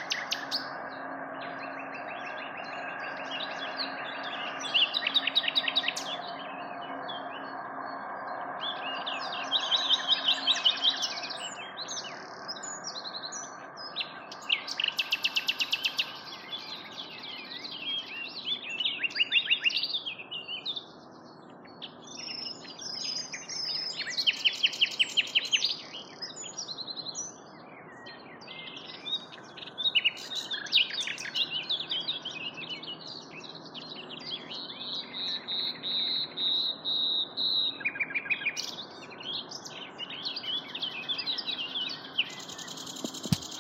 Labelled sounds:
Common Nightingale (Luscinia megarhynchos)
- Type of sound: song